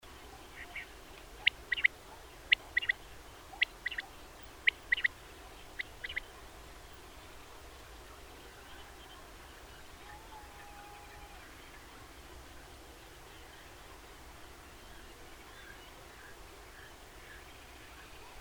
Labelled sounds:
Common Quail (Coturnix coturnix)
- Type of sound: song night
- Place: Bronisławka, near Stary Modlin, Poland
- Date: 2012-07-01 1:58